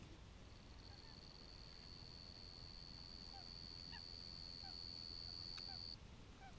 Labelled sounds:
Striped Marsh-cricket (Pteronemobius lineolatus)
- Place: Arrondissement de Lyon (near Décines-Charpieu), Rhône, Auvergne-Rhône-Alpes, France
- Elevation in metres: 170
- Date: 2023-10-03 20:00